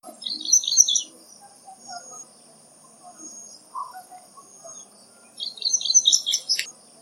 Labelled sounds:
White-browed Wagtail (Motacilla maderaspatensis)
- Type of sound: call
- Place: Bagdoba, Bankura, West Bengal, India
- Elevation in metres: 30
- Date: 2019-10-28 08:00